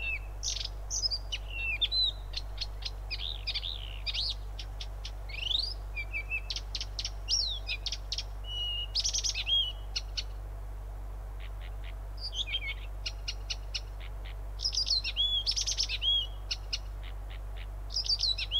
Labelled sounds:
Blyth's Reed Warbler (Acrocephalus dumetorum)